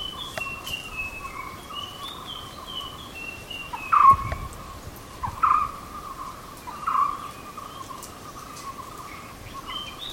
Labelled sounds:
Puff-throated Babbler (Pellorneum ruficeps)
- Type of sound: call